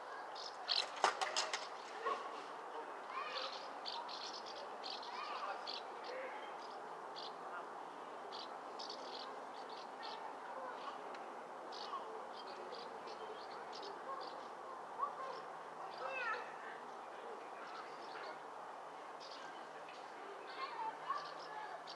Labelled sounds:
Common House Martin (Delichon urbicum)
- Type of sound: flight call